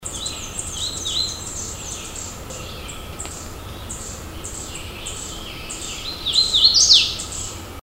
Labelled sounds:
Hooded Warbler (Setophaga citrina)
- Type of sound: song
- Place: Schoolhouse Gap Trail, Great Smoky Mountains National Park, Tennessee, United States
- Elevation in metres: 500
- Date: 2012-05-02